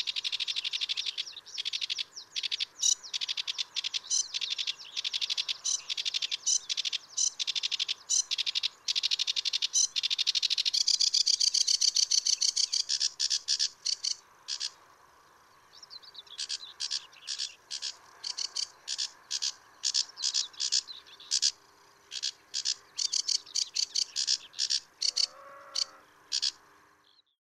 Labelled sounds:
Sedge Warbler (Acrocephalus schoenobaenus)
- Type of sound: song